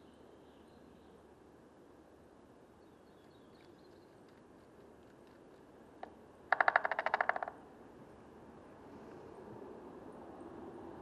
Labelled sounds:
American Three-toed Woodpecker (Picoides dorsalis)